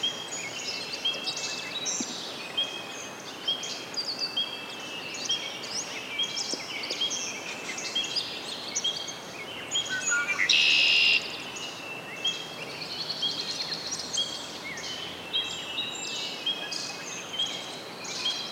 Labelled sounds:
Red-winged Blackbird (Agelaius phoeniceus)
- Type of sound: song